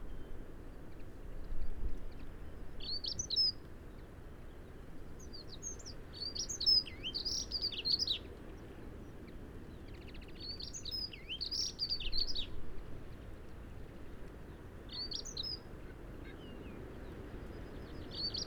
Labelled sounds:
Dunnock (Prunella modularis)
- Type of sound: song